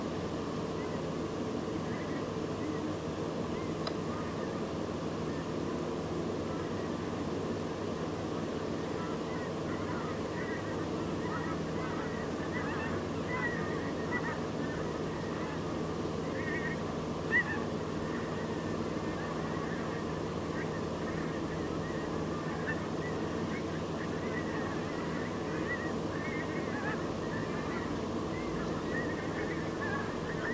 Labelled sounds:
Pink-footed Goose (Anser brachyrhynchus)
- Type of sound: call, flight call, nocturnal flight call
- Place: Great Britain (near Scopwick), Lincolnshire, England, United Kingdom
- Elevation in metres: 20
- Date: 2020-09-20 21:15
- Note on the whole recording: Recorder runs all night in rural Lincolnshire. No modification to recording but 300Hz low-cut filter set on recorder